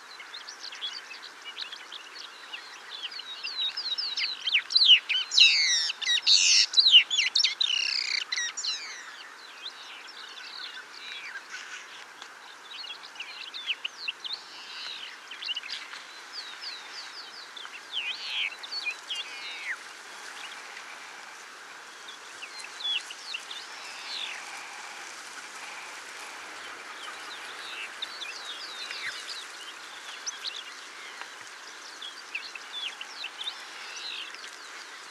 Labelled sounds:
Long-tailed Meadowlark (Leistes loyca)
- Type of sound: song